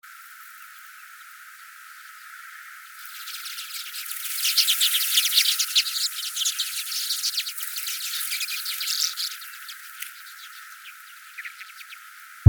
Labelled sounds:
Common Redpoll (Acanthis flammea)
- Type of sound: flight call
- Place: Cheboksary, gorod Cheboksary, Chuvash Republic, Russian Federation
- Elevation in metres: 150
- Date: 2014-03-30 07:00